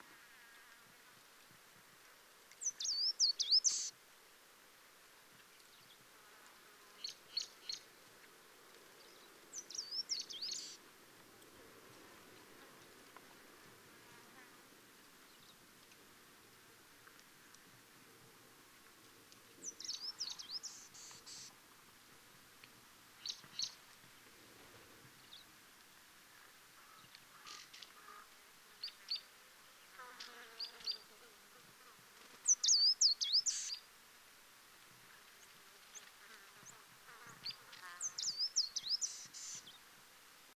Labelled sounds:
Fairy Flycatcher (Stenostira scita)
- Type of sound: song